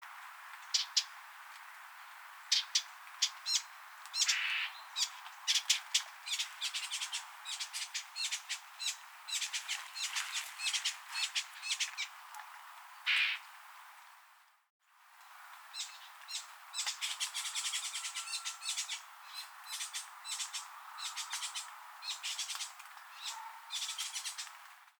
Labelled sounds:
Common Whitethroat (Curruca communis)
- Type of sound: begging call, call
- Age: juvenile
- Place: Mława (near Mlawa), Mława County, Masovian Voivodeship, Poland
- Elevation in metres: 140
- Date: 2013-08-10 08:30
- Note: Adult bird brings food - feeding. Habitat: garden. Bird outside the nest. Recording distance ca 4-5 m (Olympus LS-3). Recording filtered